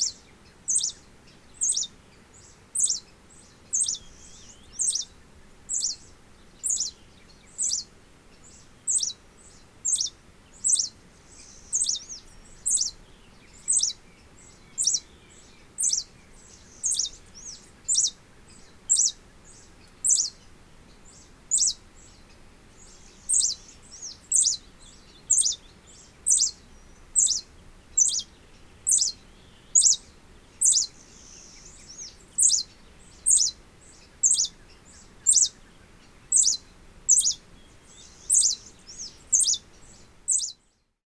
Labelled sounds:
Broad-tipped Hermit (Anopetia gounellei)
- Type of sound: song